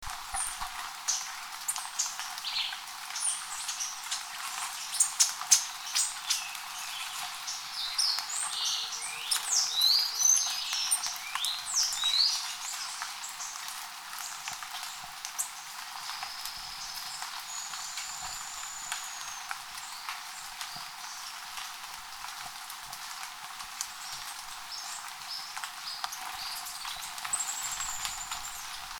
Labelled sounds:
Red-necked Tanager (Tangara cyanocephala)
- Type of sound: call, song
- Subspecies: cyanocephala
- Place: São Miguel Arcanjo, São Paulo, Brazil
- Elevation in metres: 800
- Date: 2016-10-08 08:00